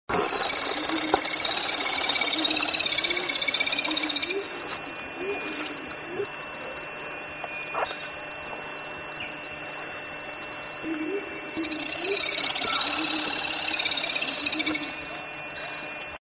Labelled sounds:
Australasian Grebe (Tachybaptus novaehollandiae)
- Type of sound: song
- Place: Varirata National Park, National Capital District, Papua New Guinea
- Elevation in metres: 800
- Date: 2008-08-30 07:35
- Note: Sound was made during display